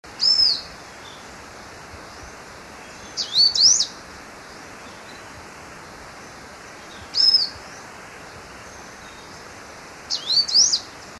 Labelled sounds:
Bolivian Brushfinch (Atlapetes rufinucha)
- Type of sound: song
- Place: Cochabamba: near Llavecita; Ayopaya range, Bolivia
- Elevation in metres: 2500
- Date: 1997-10-09 6:00
- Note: Ref: NK CLXIA 257-274